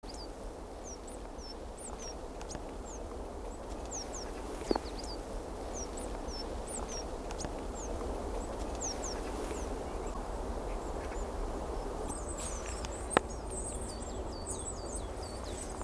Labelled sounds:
Coal Tit (Periparus ater)
- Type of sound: call, song
- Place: Cheboksary, gorod Cheboksary, Республика Чувашская - Чувашия, Russian Federation
- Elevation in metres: 190
- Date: 2013-10-01 10:00